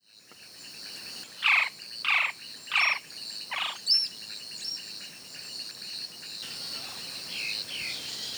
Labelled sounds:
Ash-colored Cuckoo (Coccycua cinerea)
- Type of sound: call
- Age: adult
- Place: Inajá, State of Paraná, Brazil
- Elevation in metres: 280
- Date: 2021-10-18 17:30